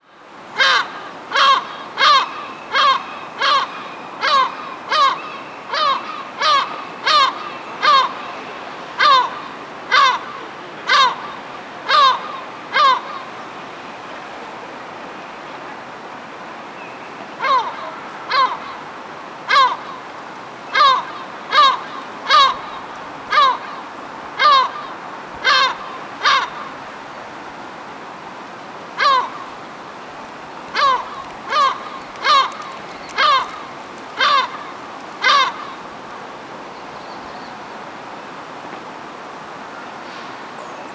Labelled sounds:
Lesser Black-backed Gull (Larus fuscus)
- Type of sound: alarm call
- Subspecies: fuscus
- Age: adult
- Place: Uutela, Helsinki, Uusimaa, Finland
- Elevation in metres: 10
- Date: 2021-08-13 12:15